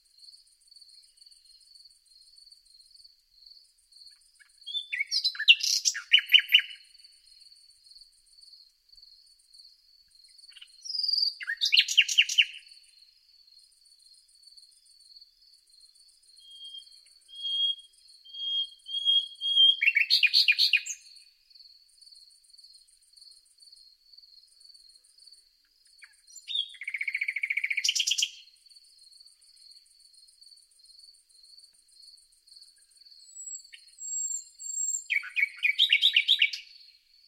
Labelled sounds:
Common Nightingale (Luscinia megarhynchos)
- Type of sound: song